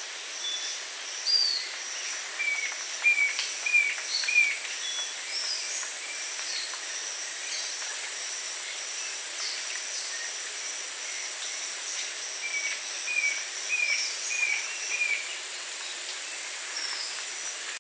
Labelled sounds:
Sclater's Antwren (Myrmotherula sclateri)
- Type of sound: song